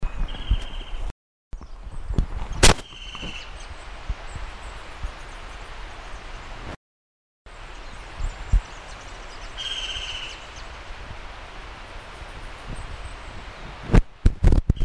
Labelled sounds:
Golden-olive Woodpecker (Colaptes rubiginosus)
- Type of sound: song
- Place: Las Picotas, vereda Angosturas, California, Santander, Colombia
- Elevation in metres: 3500
- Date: 2009-06-16 05:30